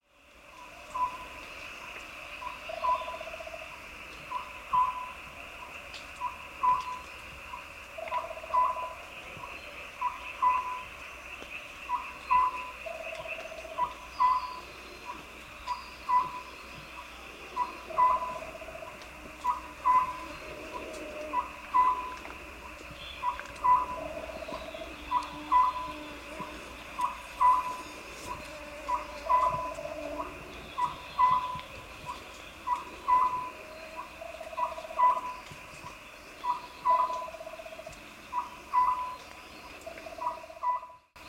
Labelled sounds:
Oriental Scops Owl (Otus sunia)
- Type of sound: song
- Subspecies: stictonotus
- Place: Muraviovka Park, Russian Federation
- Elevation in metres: 120
- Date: 2016-06-29 01:19